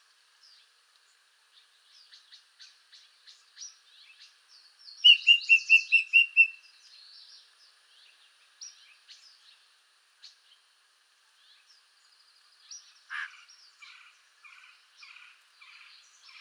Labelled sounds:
Yellow-breasted Chat (Icteria virens)
- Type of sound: song